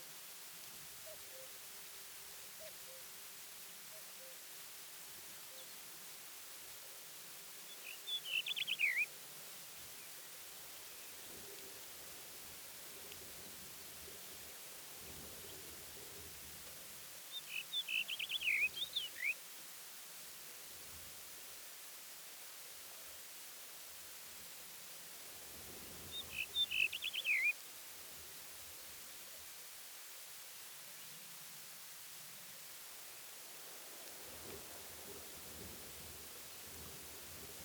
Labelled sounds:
Common Rock Thrush (Monticola saxatilis)